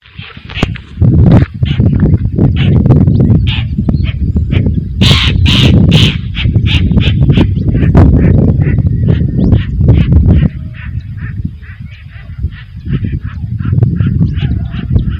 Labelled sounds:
Lilac-breasted Roller (Coracias caudatus)
- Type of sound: call
- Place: Mandegee farm, oloitoktok, Kenya
- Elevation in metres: 1500
- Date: 2020-10-28 7:58
- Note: bird flying above tree tops performing some territorial displays